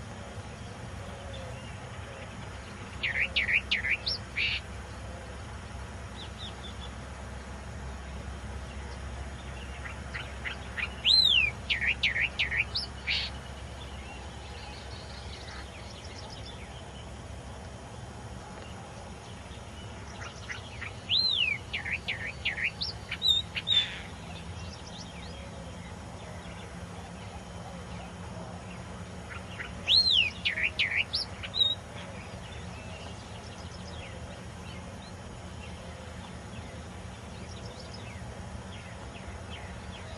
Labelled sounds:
Chalk-browed Mockingbird (Mimus saturninus)
- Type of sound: song